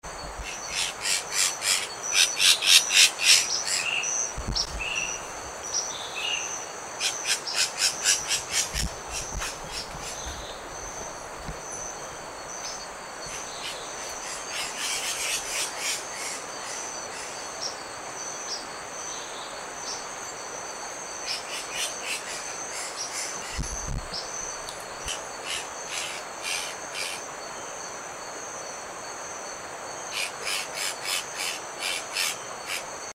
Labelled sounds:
Red-throated Ant Tanager (Habia fuscicauda)
- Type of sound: call
- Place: La Tirimbina Lodge, Costa Rica
- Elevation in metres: 160
- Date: 2014-01-11 10:30